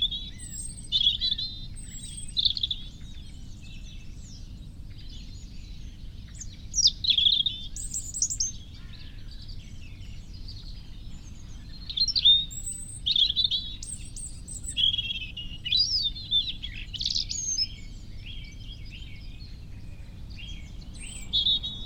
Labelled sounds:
European Robin (Erithacus rubecula)
- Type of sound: song